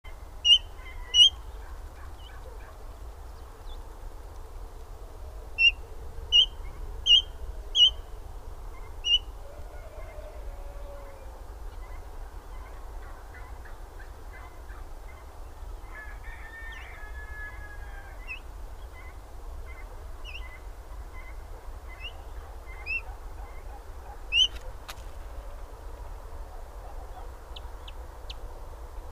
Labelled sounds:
Black-winged Kite (Elanus caeruleus)
- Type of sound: call, flight call
- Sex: female, male
- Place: espartinas, sevilla, andalucía, Spain
- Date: 2017-01-20